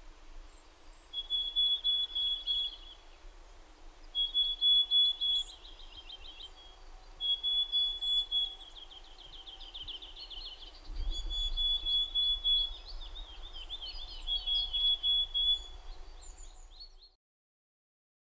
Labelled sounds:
Willow Tit (Poecile montanus)
- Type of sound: song